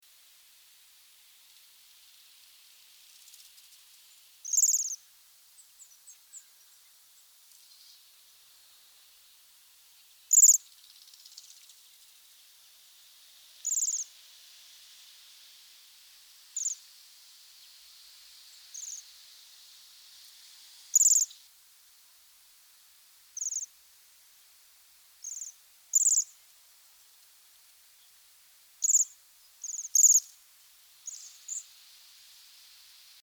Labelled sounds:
Bohemian Waxwing (Bombycilla garrulus)
- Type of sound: call
- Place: Lange Velden, Wondelgem, Oost-Vlaanderen, Belgium
- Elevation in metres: 0
- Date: 2017-01-24